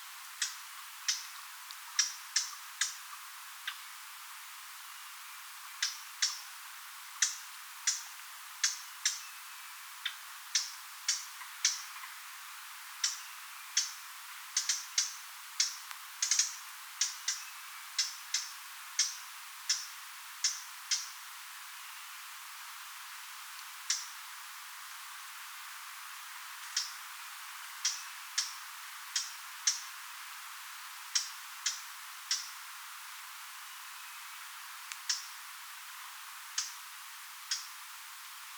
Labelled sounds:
Olive Sunbird (Cyanomitra olivacea)